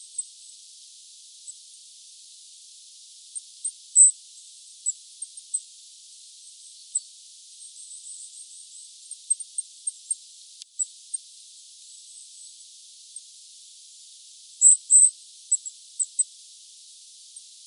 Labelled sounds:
Goldcrest (Regulus regulus)
- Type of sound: call